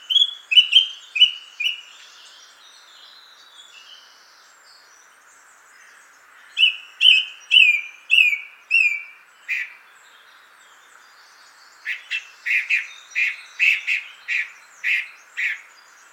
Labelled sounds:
Song Thrush (Turdus philomelos)